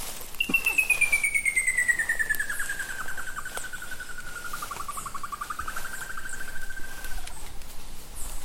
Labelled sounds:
Slaty Bristlefront (Merulaxis ater)
- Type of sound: song
- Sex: male
- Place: Ubatuba, SP. Folha Seca, Brazil
- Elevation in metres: 10
- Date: 2019-06-22 09:00